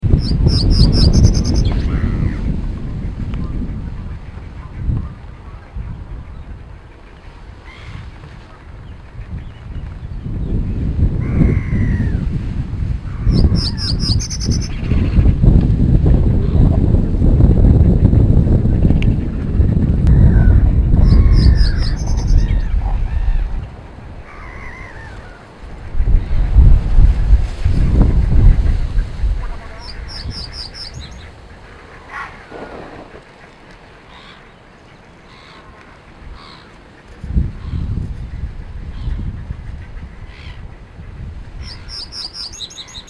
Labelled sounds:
Common Reed Bunting (Emberiza schoeniclus)
- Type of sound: call
- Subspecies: schoeniclus
- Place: Walthamstow Reservoirs, London, United Kingdom
- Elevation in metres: 10
- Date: 2019-04-14 12:30
- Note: A bird calling from a reed-bed in a strong wind. I thought it may have been a Cetti's Warbler